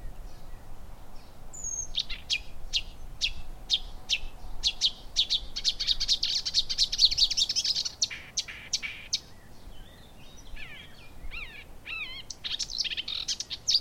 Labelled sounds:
Marsh Warbler (Acrocephalus palustris)